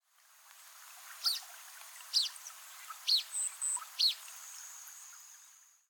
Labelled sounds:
Richard's Pipit (Anthus richardi)
- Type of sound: flight call
- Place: Chui Chak Paddyfields, Perak, Malaysia
- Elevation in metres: 20
- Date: 2024-01-28 12:00